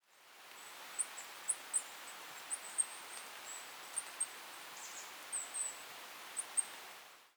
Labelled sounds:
Goldcrest (Regulus regulus)
- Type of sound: call
- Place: Gemeinde Schlins (near Schlins), Feldkirch, Vorarlberg, Austria
- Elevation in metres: 550
- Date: 2021-12-29 10:00